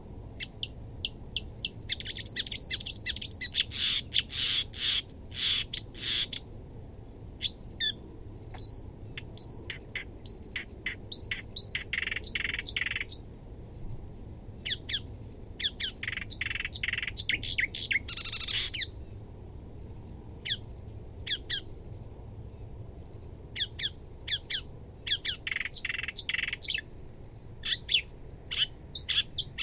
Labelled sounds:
Marsh Warbler (Acrocephalus palustris)
- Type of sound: song